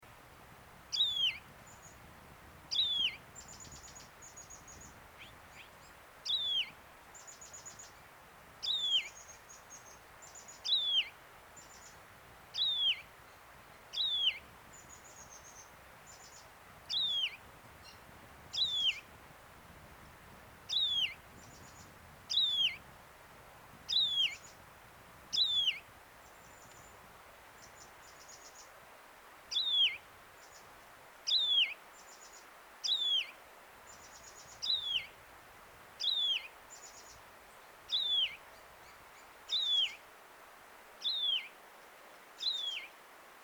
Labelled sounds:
Hutton's Vireo (Vireo huttoni)
- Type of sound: song
- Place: Pinery Canyon Rd dispersed camping, Cochise County, Arizona, United States
- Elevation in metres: 1700
- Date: 2015-04-05 07:30